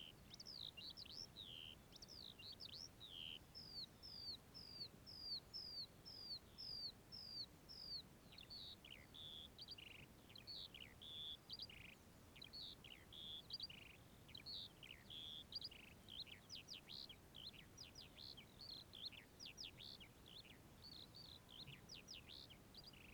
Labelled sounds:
Eurasian Skylark (Alauda arvensis)
- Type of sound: song